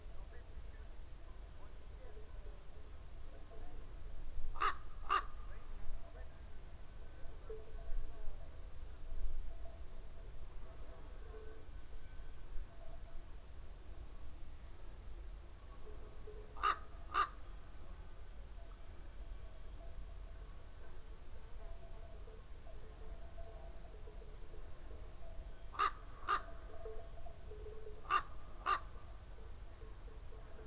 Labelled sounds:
Northern Raven (Corvus corax)
- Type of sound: call
- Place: Arrondissement de Saint-Gaudens (near Boutx), Haute-Garonne, Occitanie, France
- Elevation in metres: 1400
- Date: 2023-07-28 14:30